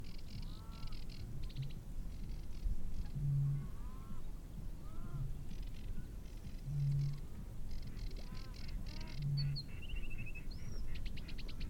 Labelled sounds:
Eurasian Bittern (Botaurus stellaris)
- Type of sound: song
- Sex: male
- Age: adult
- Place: Arrondissement de Saint-Nazaire (near Saint-Joachim), Loire-Atlantique, Pays de la Loire, France
- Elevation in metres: 0
- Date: 2023-04-16 20:28